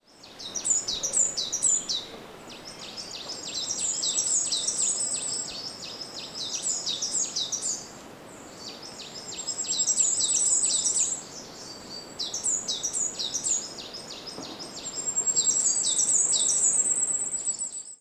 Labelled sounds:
Coal Tit (Periparus ater)
- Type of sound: song
- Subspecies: ledouci
- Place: Ain Soltane, Ghardimaou, Jendouba, Tunisia
- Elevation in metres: 900
- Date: 2016-02-23 17:45